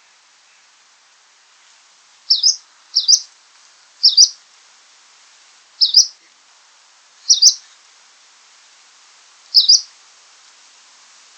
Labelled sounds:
Hume's Leaf Warbler (Phylloscopus humei)
- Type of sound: call